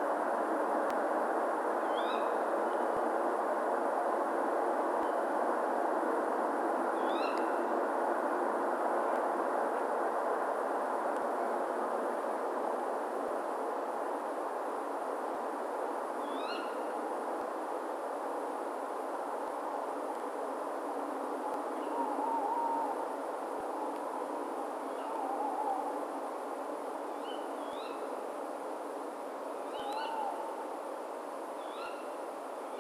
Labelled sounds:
Tawny Owl (Strix aluco)